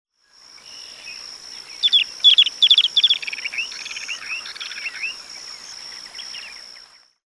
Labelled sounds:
Short-billed Dowitcher (Limnodromus griseus)
- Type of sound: call, song
- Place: Merritt Island NWR, Pumphouse Road, Brevard County, Florida, United States
- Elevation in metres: 0
- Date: 2018-05-10 08:25
- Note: not seen, perhaps in flight